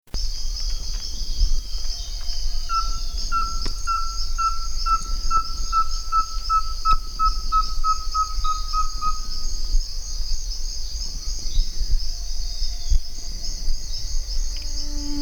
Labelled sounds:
Rusty-belted Tapaculo (Liosceles thoracicus)
- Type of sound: song
- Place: Pantiacolla Lodge, Manu, Madre de Dios, Peru
- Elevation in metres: 350
- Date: 2003-09-07